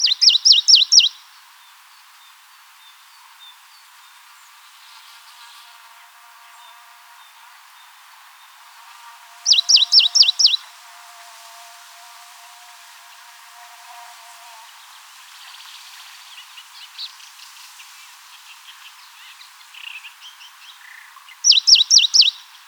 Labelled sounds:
Dusky Warbler (Phylloscopus fuscatus)
- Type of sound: song
- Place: Baikal Ringing Station, Tankhoy, Irkutsk, Russian Federation
- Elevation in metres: 440
- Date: 2018-06-07 07:56